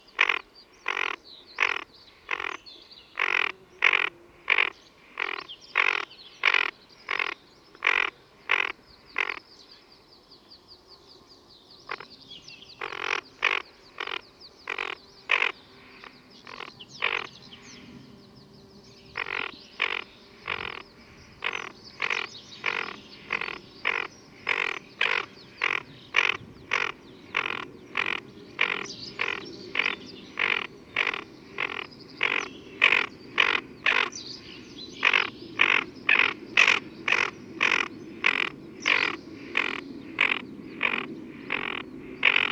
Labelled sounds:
Tufted Duck (Aythya fuligula)
- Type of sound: alarm call
- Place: Arrondissement de Thonon-les-Bains (near Vacheresse), Haute-Savoie, Auvergne-Rhône-Alpes, France
- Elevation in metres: 1700
- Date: 2022-06-06 07:00